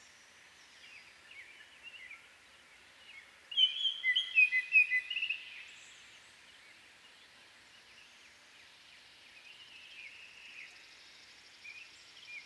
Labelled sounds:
Baltimore Oriole (Icterus galbula)
- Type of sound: song